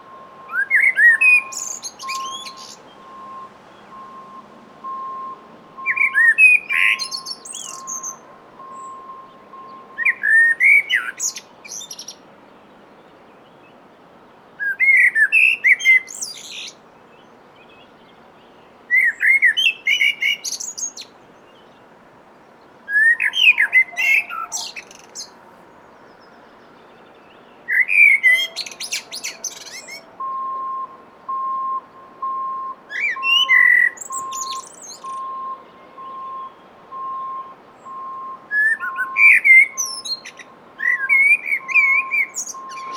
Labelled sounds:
Common Blackbird (Turdus merula)
- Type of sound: song